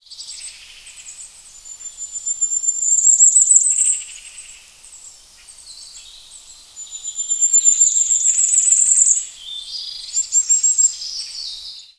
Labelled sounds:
Common Firecrest (Regulus ignicapilla)
- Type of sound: song
- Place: East Hertfordshire District, Hertfordshire, England, United Kingdom
- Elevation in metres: 90
- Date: 2024-03-21 09:41